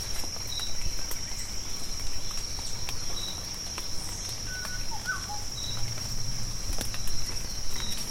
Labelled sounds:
Black-bellied Wren (Pheugopedius fasciatoventris)
- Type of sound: song
- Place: Guaduas, Cundinamarca, Colombia
- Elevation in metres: 850
- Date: 2017-04-12 10:00